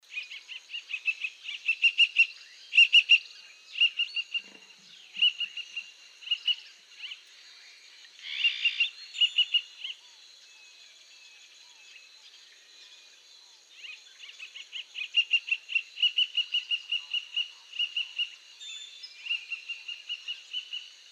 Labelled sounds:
Roadside Hawk (Rupornis magnirostris)
- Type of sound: call
- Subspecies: griseocauda
- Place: nr Puerto Arista, Chiapas, Mexico
- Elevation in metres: 10
- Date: 2015-03-30 06:47
- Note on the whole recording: pair interacting